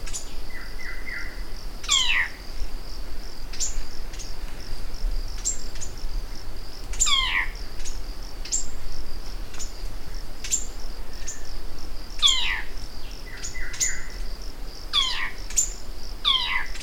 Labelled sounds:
Moustached Wren (Pheugopedius genibarbis)
- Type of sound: call